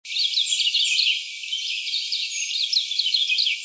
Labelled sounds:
Black-throated Saltator (Saltatricula atricollis)
- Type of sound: song
- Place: gallery forest near Serra do Cipo, Minas Gerais, Brazil
- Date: 1997-09-16